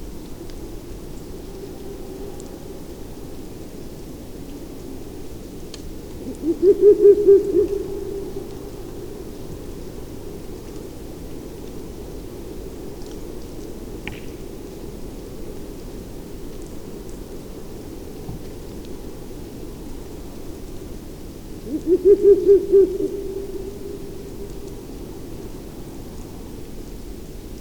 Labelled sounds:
Ural Owl (Strix uralensis)
- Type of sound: alarm call